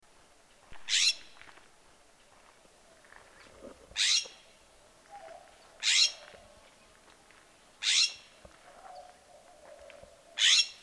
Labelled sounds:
California Scrub Jay (Aphelocoma californica)
- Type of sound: call
- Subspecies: hypoleuca
- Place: Sierra Las Pirras, Baja California Sur, Mexico
- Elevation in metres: 1300
- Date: 2015-05-01 07:31